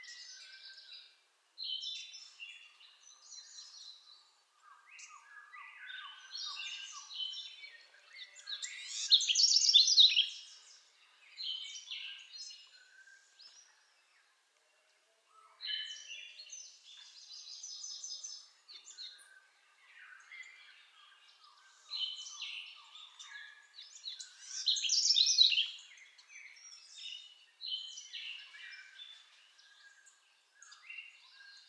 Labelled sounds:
House Wren (Troglodytes aedon)
- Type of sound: song